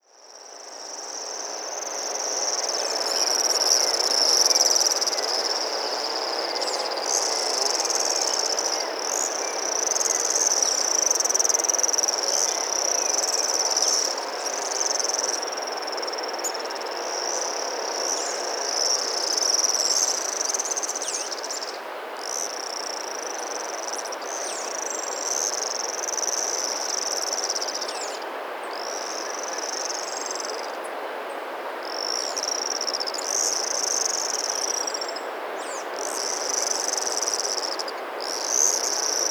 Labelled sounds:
White-tipped Swift (Aeronautes montivagus)
- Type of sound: flight call
- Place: Ukuku Rural Lodge, Juntas, Ibague, Tolima, Colombia @ (4.5585, -75.3275), Colombia
- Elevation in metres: 1900
- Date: 2020-07-22 09:00